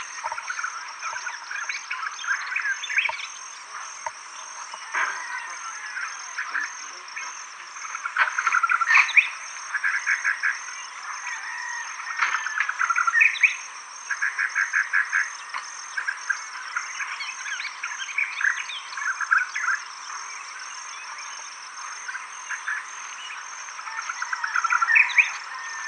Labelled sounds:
Little Greenbul (Eurillas virens)
- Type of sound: song
- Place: Oke-Eri/Ogbogbo, Ijebu ode, Ogun State, Nigeria
- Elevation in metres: 120
- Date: 2018-01-30 07:30